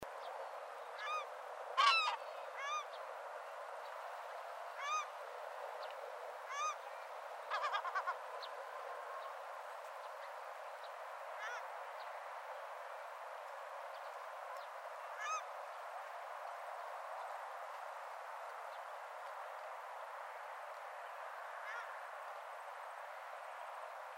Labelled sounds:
Kelp Gull (Larus dominicanus)